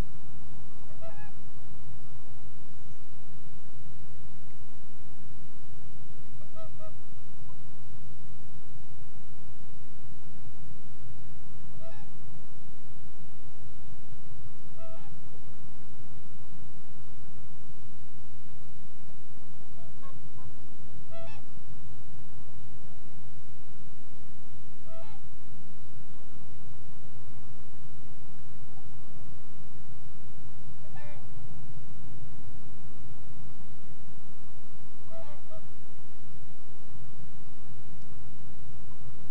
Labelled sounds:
Whooper Swan (Cygnus cygnus)
- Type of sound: nocturnal flight call